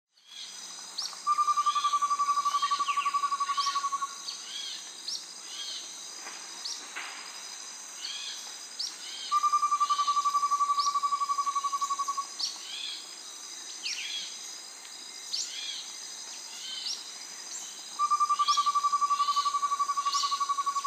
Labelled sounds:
Amazonian Pygmy Owl (Glaucidium hardyi)
- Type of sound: song
- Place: Senador Guiomard, Acre, Brazil
- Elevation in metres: 180
- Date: 2013-07-15 18:00